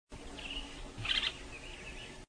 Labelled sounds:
Yellow-fronted Woodpecker (Melanerpes flavifrons)
- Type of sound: call
- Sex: male
- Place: Puerto Iguazú, Iguazú, Misiónes, Argentina
- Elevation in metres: 220
- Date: 1984-10-18 09:00
- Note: A single call from one woodpecker. It was catching flying insects that emerged from a hole in a tree